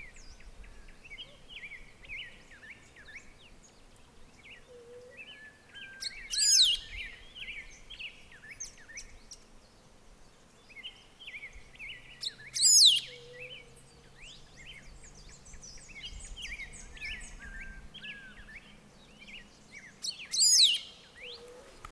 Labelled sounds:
Black-cowled Saltator (Saltator nigriceps)
- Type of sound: song